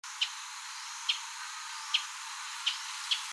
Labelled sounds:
Martens's Warbler (Phylloscopus omeiensis)
- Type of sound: call
- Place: Tambon Tha Sala, Amphoe Phu Ruea, Chang Wat Loei, Thailand
- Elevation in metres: 1500
- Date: 2017-01-13 15:00